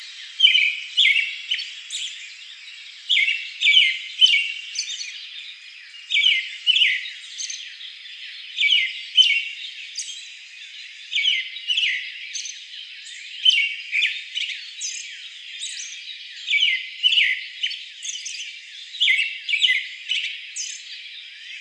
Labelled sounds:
American Robin (Turdus migratorius)
- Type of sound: call
- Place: Hendrix Habitat - Fairview, Williamson County, Tennessee, United States
- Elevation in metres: 260
- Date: 2020-06-25 05:00